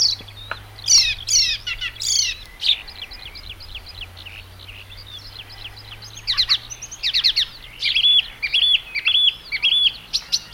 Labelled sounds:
Icterine Warbler (Hippolais icterina)
- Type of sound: song
- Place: Ottenby, Öland, Sweden
- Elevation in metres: 10
- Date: 2018-06-09 08:00